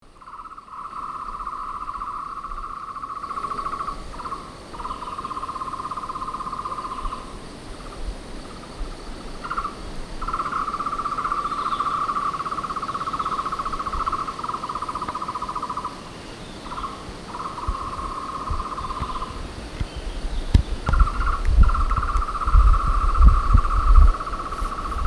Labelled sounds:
Flame-fronted Barbet (Psilopogon armillaris)
- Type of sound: song
- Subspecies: baliensis
- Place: Sukasada, Buleleng, Bali, Indonesia
- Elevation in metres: 1200
- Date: 2014-09-25 08:30